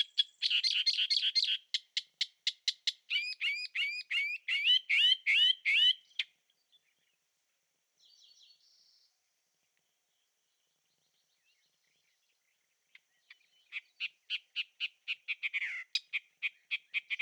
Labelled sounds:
Thick-billed Warbler (Arundinax aedon)
- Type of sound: song